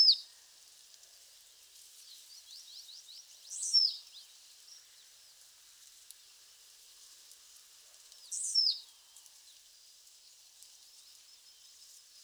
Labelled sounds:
Blue-black Grassquit (Volatinia jacarina)
- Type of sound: song